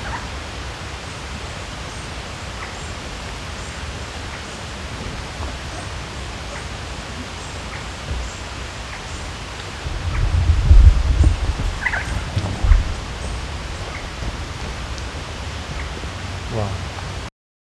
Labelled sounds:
Resplendent Quetzal (Pharomachrus mocinno)